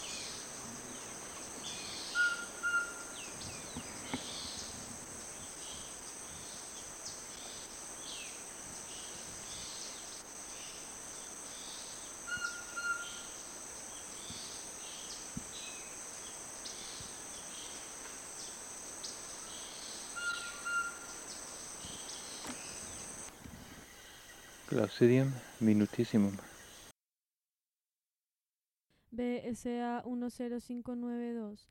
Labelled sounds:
Central American Pygmy Owl (Glaucidium griseiceps)
- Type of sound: song